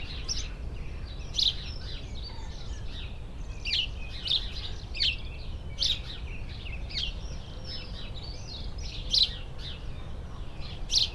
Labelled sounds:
House Sparrow (Passer domesticus)
- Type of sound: call